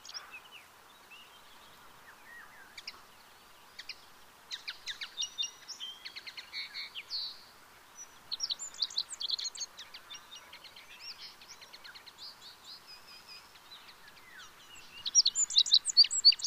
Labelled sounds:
Rock Bunting (Emberiza cia)
- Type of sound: song